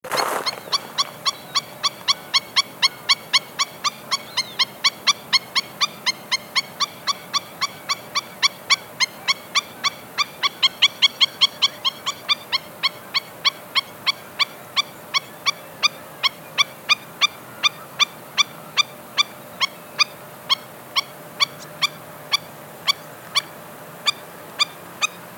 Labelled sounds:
Black-necked Stilt (Himantopus mexicanus)
- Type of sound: alarm call
- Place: Palo Alto Baylands, Santa Clara, California, United States
- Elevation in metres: 2
- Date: 2012-04-21 07:38
- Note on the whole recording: One of several birds in a wetland just off the road. Also several American Avocets present. This bird was closest to the road, and became agitated as I walked nearby. Recorded with internal microphone